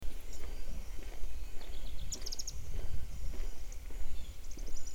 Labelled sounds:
White-crested Tyrannulet (Serpophaga subcristata)
- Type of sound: song
- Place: Forestal Belga (Cruce Caballero), San Pedro, Misiones, Argentina
- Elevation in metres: 420
- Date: 2019-10-14 10:00
- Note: BLL524-11 "AVES ARGENTINAS/AOP Inventario Fauna"